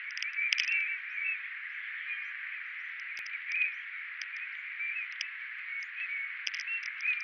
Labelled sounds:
Eurasian Teal (Anas crecca)
- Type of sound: song
- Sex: male
- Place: Fingal, County Dublin, Ireland
- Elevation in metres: 0
- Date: 2017-01-24 10:00
- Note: calls recorded from a considerable distance (c. 100 m), a group of males calling/singing, filtered to remove wind noise above and below the call frequency